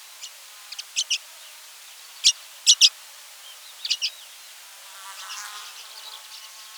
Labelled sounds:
Common Linnet (Linaria cannabina)
- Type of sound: call, flight call
- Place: Tudela (near Ablitas), Navarra, Navarra, Spain
- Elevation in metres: 380
- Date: 2018-07-03 07:00